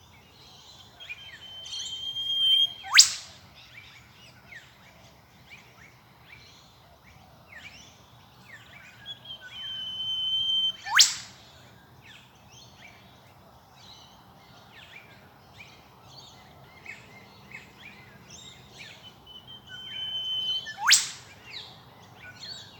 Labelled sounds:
Eastern Whipbird (Psophodes olivaceus)
- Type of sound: song
- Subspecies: olivaceus
- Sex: male
- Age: adult
- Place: Albany Creek, Moreton Bay Region, Queensland, Australia
- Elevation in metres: 40
- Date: 2020-10-05 05:29